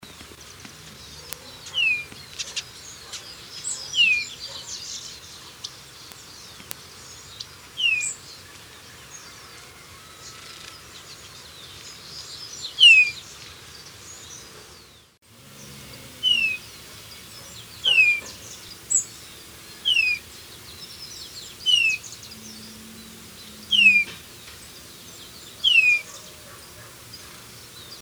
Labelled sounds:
Golden-rumped Euphonia (Chlorophonia cyanocephala)
- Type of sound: call
- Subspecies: pelzelni
- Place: Pichincha: La Buena Esperanza, Tumbaco, Ecuador
- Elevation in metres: 2300
- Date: 1993-12-07